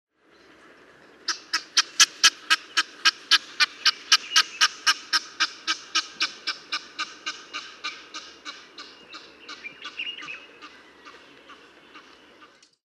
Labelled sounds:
Egyptian Goose (Alopochen aegyptiaca)
- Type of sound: flight call
- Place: Awash National Park, Ethiopia
- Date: 2015-12-05 7:00